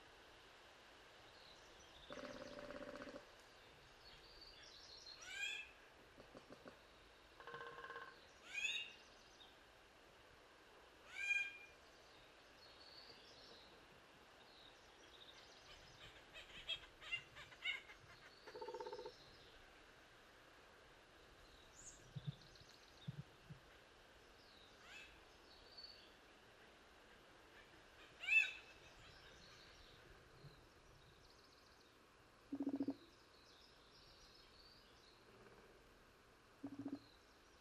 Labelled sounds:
Acorn Woodpecker (Melanerpes formicivorus)